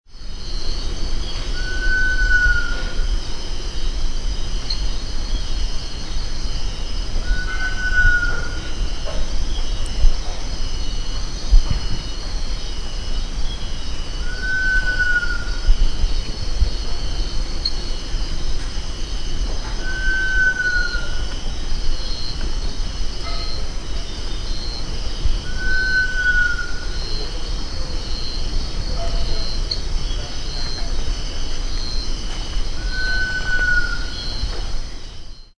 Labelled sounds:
Sunbittern (Eurypyga helias)
- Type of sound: Song?
- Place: Amazon Manu Lodge, Madre de Dios, Peru
- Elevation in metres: 260
- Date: 2010-08-09 05:20